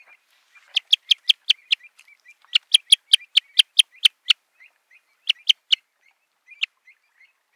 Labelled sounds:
Pied Avocet (Recurvirostra avosetta)
- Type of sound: call
- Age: juvenile
- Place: Hyères, Var, Provence-Alpes-Côte d'Azur, France
- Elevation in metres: 0
- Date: 2017-06-23 09:00